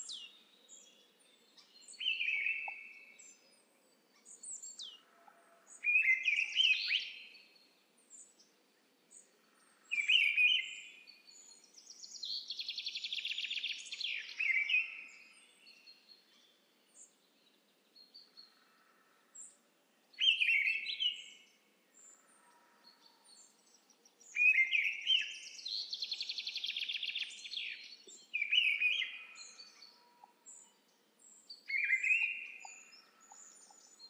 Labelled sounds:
Mistle Thrush (Turdus viscivorus)
- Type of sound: song